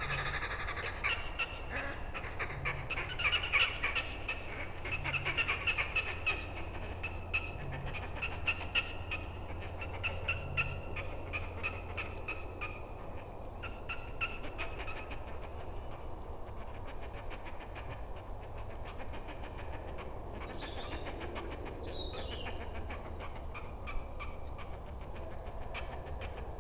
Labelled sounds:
Red-necked Grebe (Podiceps grisegena)
- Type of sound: song